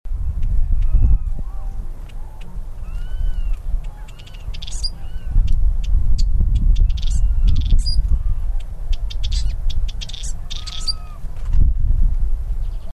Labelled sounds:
Dinelli's Doradito (Pseudocolopteryx dinelliana)
- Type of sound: song
- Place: Bahia de Asuncion, Paraguay
- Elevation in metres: 0
- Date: 2009-09-20 09:00